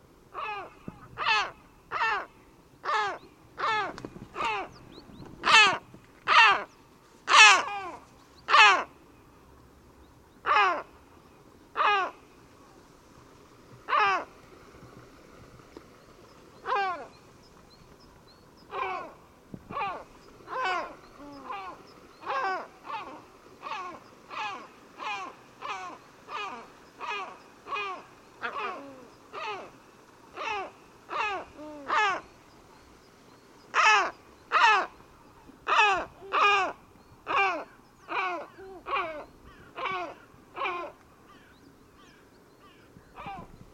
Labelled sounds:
Great Black-backed Gull (Larus marinus)
- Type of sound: flight call